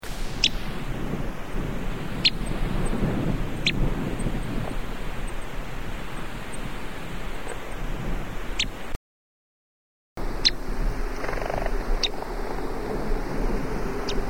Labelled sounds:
Cordilleran Canastero (Asthenes modesta)
- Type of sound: alarm call
- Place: Campsite between Río Mulatos and Uyuni, Potosí, Bolivia
- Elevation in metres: 3800
- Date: 1994-04-12
- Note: Consists of two parts, both tape recorded from the same bird. Early morning